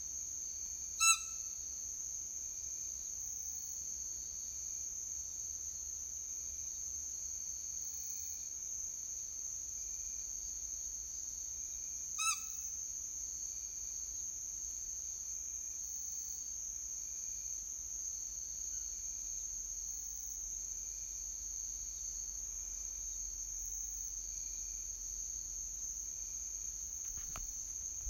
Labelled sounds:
Stygian Owl (Asio stygius)
- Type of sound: call, duet
- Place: Cayo District, Belize
- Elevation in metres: 600
- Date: 2018-07-26 19:30